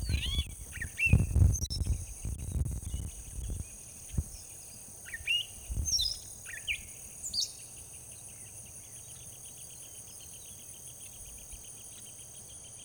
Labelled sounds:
Grey Catbird (Dumetella carolinensis)
- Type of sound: song
- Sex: male
- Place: 1 (near Florien), Sabine Parish, Louisiana. Peason Ridge WMA near bomb range, United States
- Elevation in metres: 120
- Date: 2013-06-24 09:25
- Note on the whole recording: Male. Breeding. Location possibly not exact but close. Open, mostly dry, hilly, grassy area. Song from black willow near small pond. With Hubert Hervey